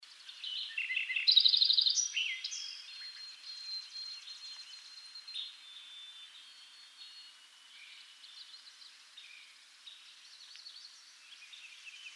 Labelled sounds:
Lincoln's Sparrow (Melospiza lincolnii)
- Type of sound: song
- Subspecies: lincolnii
- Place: Luyben Mainline Access Road, Liard Highway, British Columbia, Canada
- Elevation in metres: 600
- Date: 2014-06-16 06:02